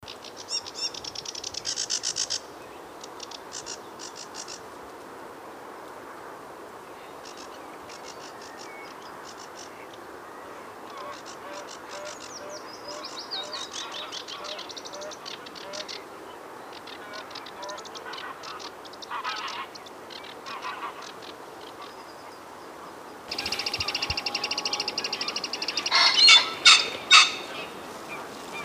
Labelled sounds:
Eurasian Wren (Troglodytes troglodytes)
- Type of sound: alarm call
- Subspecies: troglodytes
- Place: Buytenpark, Zoetermeer, Netherlands
- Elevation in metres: 0
- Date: 2010-04-14 20:47
- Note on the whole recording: bird seen, same bird as 61527, 61528, 61529